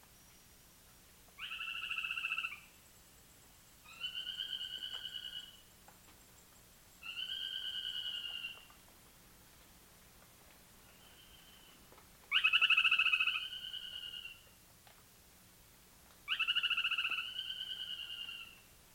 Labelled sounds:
Narino Tapaculo (Scytalopus vicinior)
- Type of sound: song